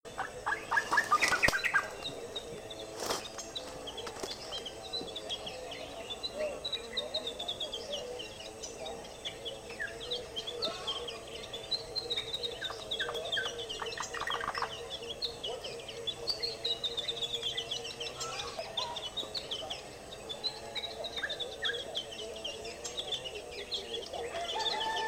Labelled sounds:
Western Nicator (Nicator chloris)
- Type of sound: call
- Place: Odumase Abrafo, Twifo, Central, Ghana
- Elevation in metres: 140
- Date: 2018-03-21 08:00
- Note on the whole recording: Calling nicely along Stingless Bee Road